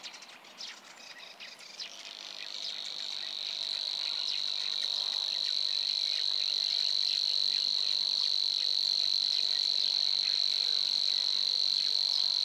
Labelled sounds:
Savi's Warbler (Locustella luscinioides)
- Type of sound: song
- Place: Zvanichevo fishponds, Pazardzhik, Bulgaria
- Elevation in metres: 210
- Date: 2022-05-03 20:17